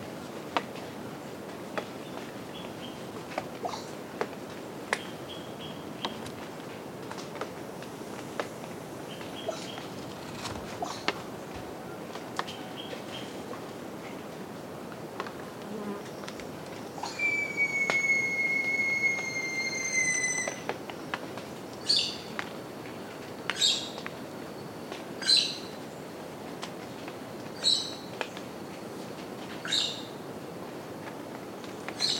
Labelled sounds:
Red-bellied Grackle (Hypopyrrhus pyrohypogaster)